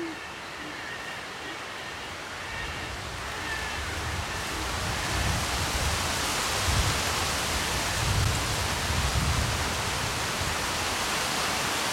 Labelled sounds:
Great Horned Owl (Bubo virginianus)
- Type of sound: song